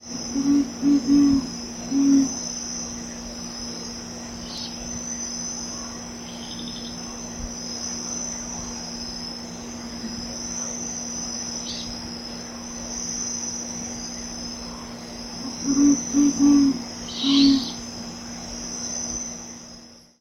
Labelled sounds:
Great Horned Owl (Bubo virginianus)
- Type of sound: song
- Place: Los Llanos, Apure, Venezuela
- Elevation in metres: 90
- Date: 2012-03-20 00:00